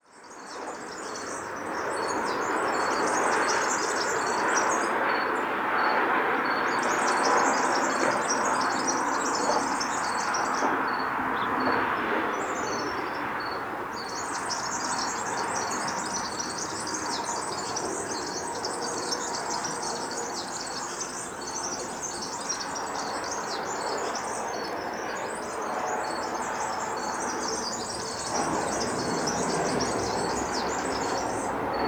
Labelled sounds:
European Serin (Serinus serinus)
- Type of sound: song
- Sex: male
- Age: adult
- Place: Ribeira da Assêca - Ponte São Domingos, Tavira, Faro, Portugal
- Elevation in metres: 10
- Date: 2023-01-20 16:57